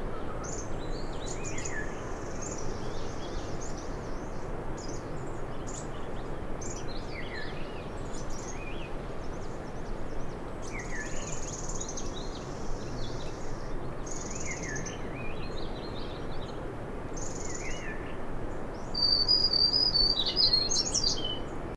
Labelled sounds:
Himalayan Shortwing (Brachypteryx cruralis)
- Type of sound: song